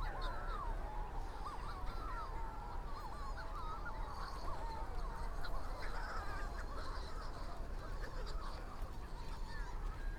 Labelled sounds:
Manx Shearwater (Puffinus puffinus)
- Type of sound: call